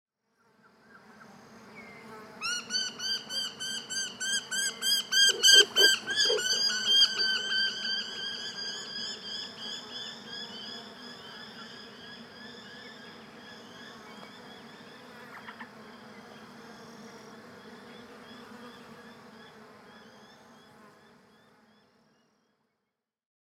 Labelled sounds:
Noisy Miner (Manorina melanocephala)
- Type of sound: alarm call
- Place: Bimbi, New South Wales, Australia
- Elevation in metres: 480
- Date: 2021-10-08 16:30
- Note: Harassing Australian Raven